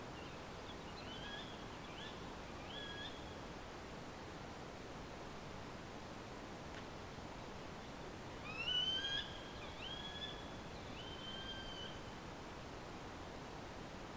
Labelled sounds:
Tawny Owl (Strix aluco)
- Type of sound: call
- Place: Great Britain (near London), Greater London, England, United Kingdom
- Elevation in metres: 70
- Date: 2020-12-02 03:40